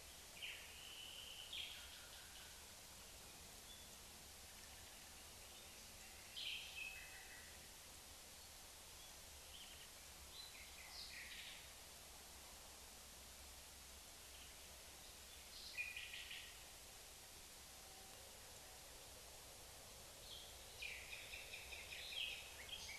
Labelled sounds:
Common Nightingale (Luscinia megarhynchos)
- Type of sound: song